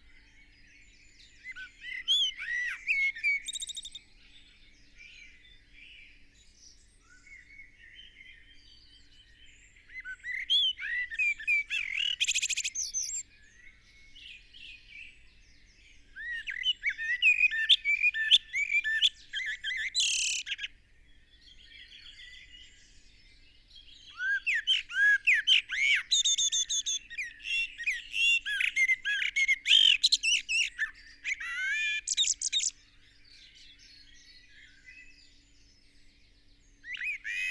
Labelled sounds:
Common Blackbird (Turdus merula)
- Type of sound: song